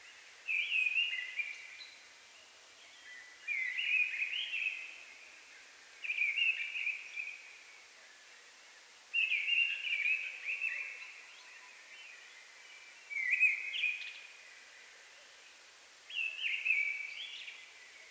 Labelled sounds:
Mistle Thrush (Turdus viscivorus)
- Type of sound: song